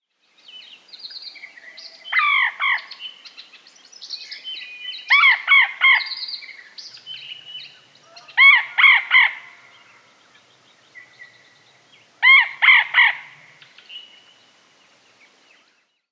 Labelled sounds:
Australian Owlet-nightjar (Aegotheles cristatus)
- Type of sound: song
- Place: Mount Gibson Sanctuary, Western Australia, Australia
- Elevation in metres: 340
- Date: 2017-08-04 06:00